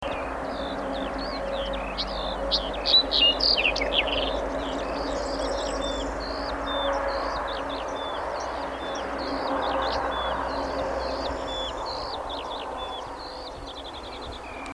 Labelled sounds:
Black-headed Bunting (Emberiza melanocephala)
- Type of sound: song
- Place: Plitvička Jezera, Općina Plitvička Jezera, Lika-Senj County, Croatia
- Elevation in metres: 550
- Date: 2011-06-15
- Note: Adult male. Traffic on busy road nearby